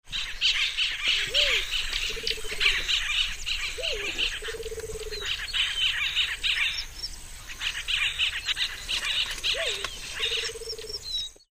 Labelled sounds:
Black-lored Babbler (Turdoides sharpei)
- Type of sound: song
- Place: Queen Elizabeth National Park, Uganda
- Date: 2022-06-23 08:00